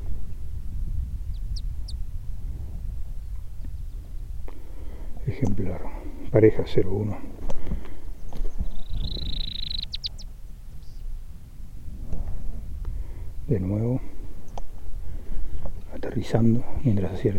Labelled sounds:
Buff-winged Cinclodes (Cinclodes fuscus)
- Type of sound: song